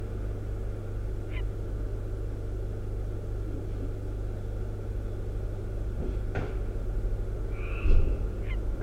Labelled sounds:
Grey Heron (Ardea cinerea)
- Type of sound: nocturnal flight call
- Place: Avignon, Vaucluse, Provence-Alpes-Côte d'Azur, France
- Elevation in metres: 20
- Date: 2020-04-12 20:40
- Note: Can it be Ardea Purpurea ?